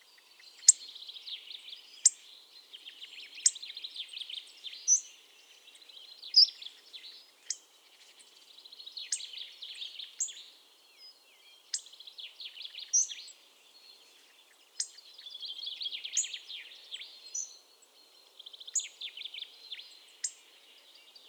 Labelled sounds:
Hawfinch (Coccothraustes coccothraustes)
- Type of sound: alarm call, call, flight call
- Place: Forêt Domaniale des Trois Pignons (near Arbonne-la-Forêt), Seine-et-Marne, Île-de-France, France
- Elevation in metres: 70
- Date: 2019-02-23 08:00